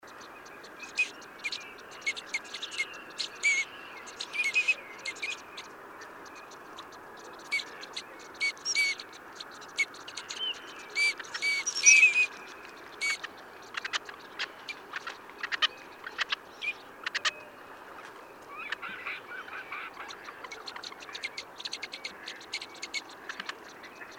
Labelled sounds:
Eurasian Teal (Anas crecca)
- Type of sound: call
- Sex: female, male
- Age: adult
- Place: Estany d'Ivars-Vilasana, El Pla d'Urgell, Catalunya, Spain
- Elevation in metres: 240
- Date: 2023-01-02 10:00
- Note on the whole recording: Flock, about 20 individuals